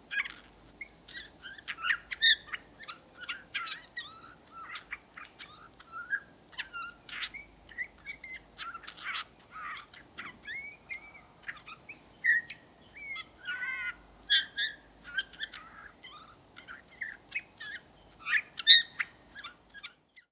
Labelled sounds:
Eurasian Bullfinch (Pyrrhula pyrrhula)